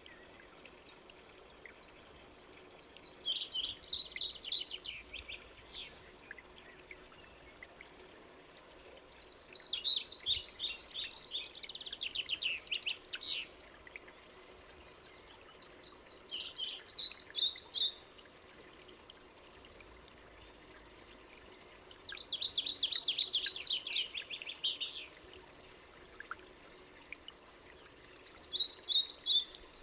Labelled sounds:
European Pied Flycatcher (Ficedula hypoleuca)
- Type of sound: song